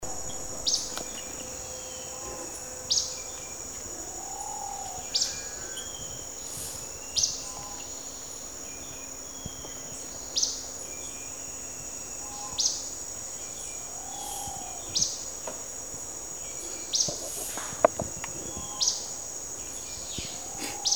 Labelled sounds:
Acadian Flycatcher (Empidonax virescens)
- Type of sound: call
- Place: Esmeraldas: Tesoro Escondido, Ecuador
- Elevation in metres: 240
- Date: 2021-02-17 10:24